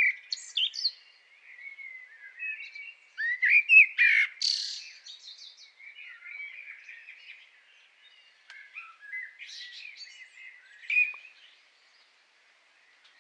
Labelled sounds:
Common Blackbird (Turdus merula)
- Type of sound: song